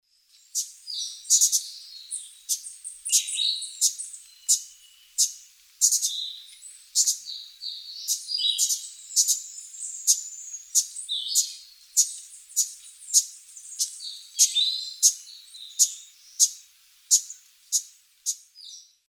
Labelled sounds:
Long-tailed Sylph (Aglaiocercus kingii)
- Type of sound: call
- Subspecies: mocoa
- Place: Napo: 'Cabañas San Isidro', 1-2 km SW Cosanga, Ecuador
- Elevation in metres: 2000
- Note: Moore et al. 2013: Bird Sounds of Ecuador DVD Bird foraging in canopy